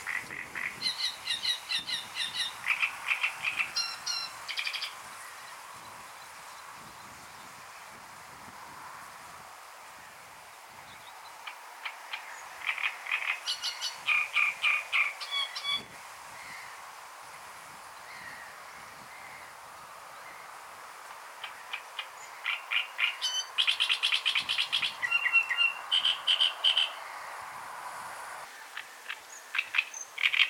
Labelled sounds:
Great Reed Warbler (Acrocephalus arundinaceus)
- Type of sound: song